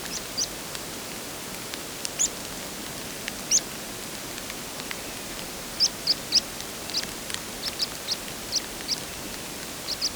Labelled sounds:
Meadow Pipit (Anthus pratensis)
- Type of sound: call, flight call
- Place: Eastern Region, Iceland
- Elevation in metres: 440
- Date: 2018-08-02 09:00